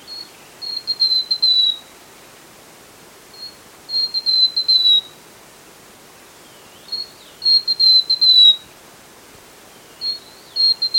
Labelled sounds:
Friendly Bush Warbler (Locustella accentor)
- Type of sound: song